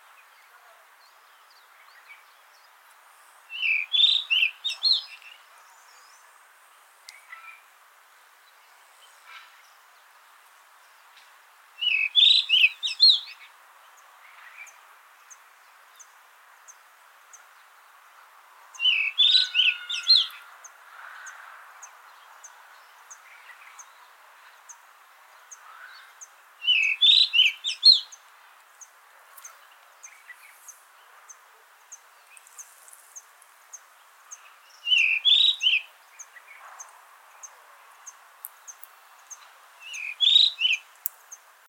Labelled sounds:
Kurrichane Thrush (Turdus libonyana)
- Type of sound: song